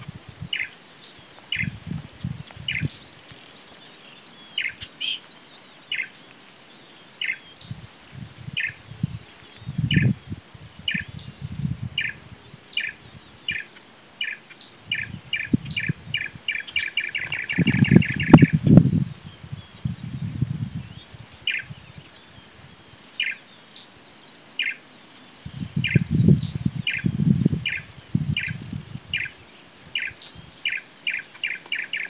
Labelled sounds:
Little Rush Warbler (Bradypterus baboecala)
- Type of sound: call
- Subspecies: transvaalensis
- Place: KwaMhlanga, Nkangala, Mpumalanga, South Africa
- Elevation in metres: 1300
- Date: 2013-01-19 11:15